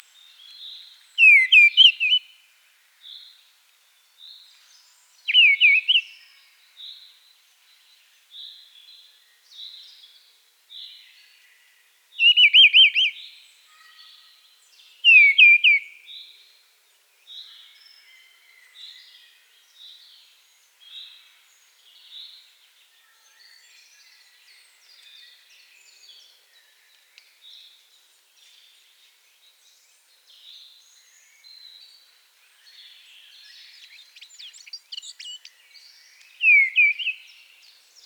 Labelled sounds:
Mistle Thrush (Turdus viscivorus)
- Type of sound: song
- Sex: male
- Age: adult
- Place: Kreisfreie Stadt Frankfurt am Main (near Frankfurt), Darmstadt, Hessen, Germany
- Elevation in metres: 110
- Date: 2021-04-14 13:30